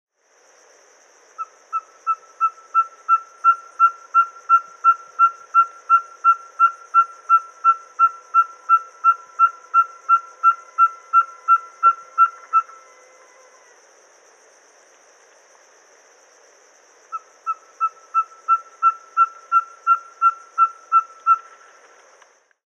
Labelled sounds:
Ferruginous Pygmy Owl (Glaucidium brasilianum)
- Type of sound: song
- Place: 20 km west of Taco Pozo, Salta, Argentina
- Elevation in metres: 20
- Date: 2013-10-23 19:30
- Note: Also: Tropical Screech Owl